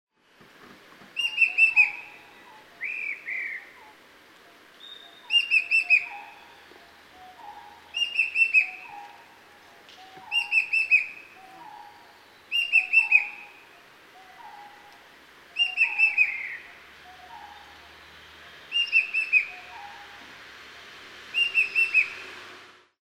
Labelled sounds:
Banded Bay Cuckoo (Cacomantis sonneratii)
- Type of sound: song
- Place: Mohan area, Corbett NP buffer zone, Uttarakhand, India
- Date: 2019-04-10 11:00
- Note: Two birds were seen